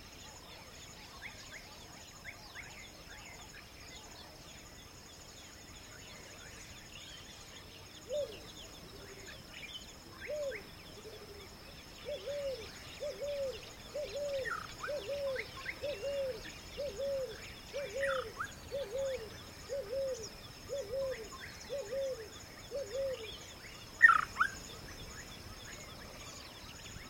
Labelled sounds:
Mourning Collared Dove (Streptopelia decipiens)
- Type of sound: song